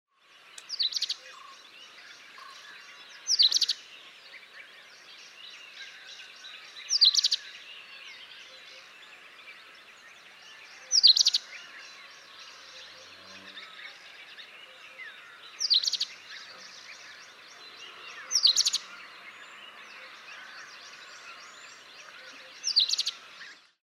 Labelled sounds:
Indian Robin (Copsychus fulicatus)
- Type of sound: song
- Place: Mysore-Ooty Rooad, The Nilgiris County, Tamil Nadu, India
- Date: 2017-04-19 8:00